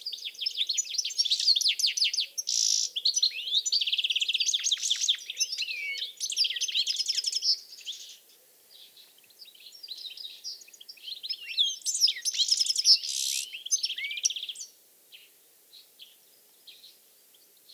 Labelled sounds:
European Goldfinch (Carduelis carduelis)
- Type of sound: song